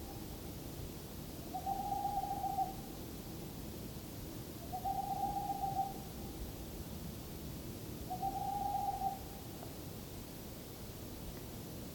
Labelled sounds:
Boreal Owl (Aegolius funereus)
- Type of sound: song
- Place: Bütgenbach, Liège, Wallonie, Belgium
- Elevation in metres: 600
- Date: 2017-04-09 21:45
- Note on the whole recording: Not exact location for the birds safety